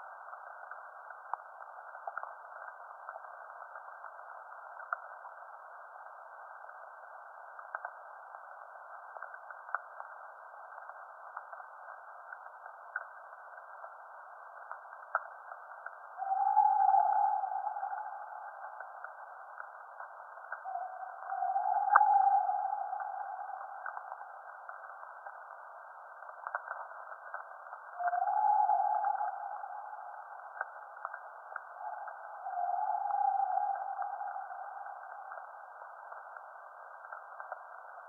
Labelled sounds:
Tawny Owl (Strix aluco)
- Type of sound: song